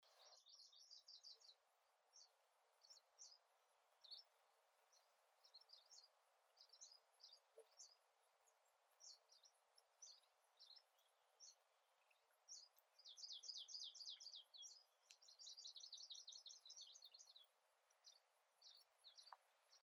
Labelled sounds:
Greenish Warbler (Phylloscopus trochiloides)
- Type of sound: song
- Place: Lianhua Mountain Gansu Province, China
- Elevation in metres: 3000
- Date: 2022-06-28 6:48